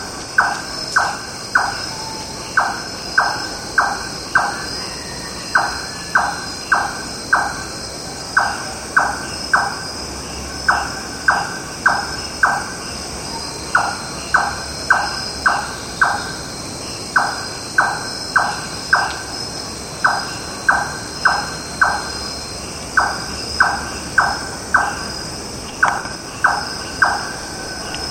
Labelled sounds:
Large-tailed Nightjar (Caprimulgus macrurus)
- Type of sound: song
- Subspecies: macrurus
- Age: adult
- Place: Carita, West Java, Indonesia
- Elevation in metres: 240
- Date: 2016-08-21 05:00